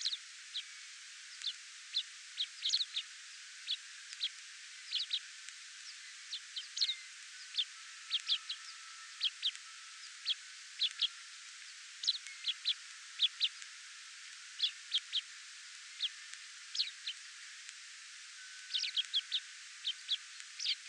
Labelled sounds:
Tawny Pipit (Anthus campestris)